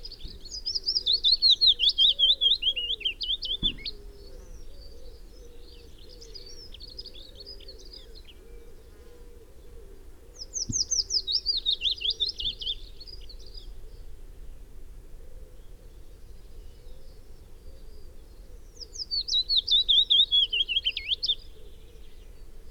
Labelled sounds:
Willow Warbler (Phylloscopus trochilus)
- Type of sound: song